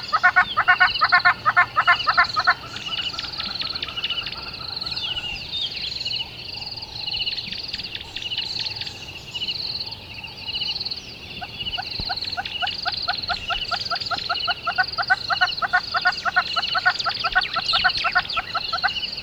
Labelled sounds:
Southern Yellow-billed Hornbill (Tockus leucomelas)
- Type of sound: call